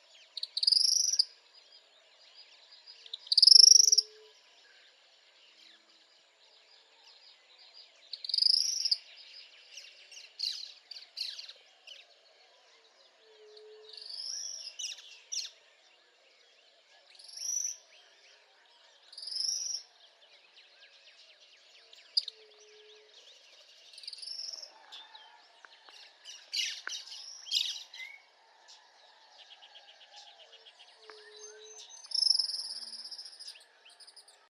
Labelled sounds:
Tropical Kingbird (Tyrannus melancholicus)
- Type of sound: dawn song